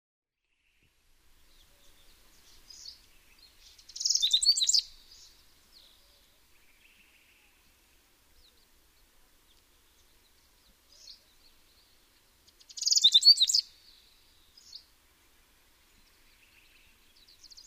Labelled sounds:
Cinnamon-breasted Bunting (Emberiza tahapisi)
- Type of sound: song
- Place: Ayn Hamran, Dhofar Governorate, Oman
- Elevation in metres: 110
- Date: 2023-01-25 09:00